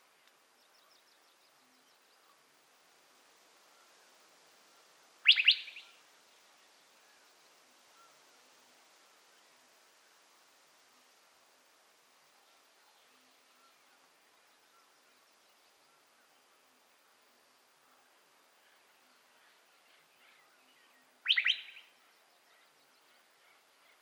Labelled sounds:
Curve-billed Thrasher (Toxostoma curvirostre)
- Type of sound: call